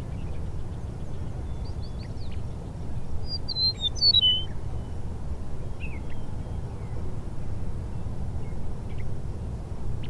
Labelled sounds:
Eastern Meadowlark (Sturnella magna)
- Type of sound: song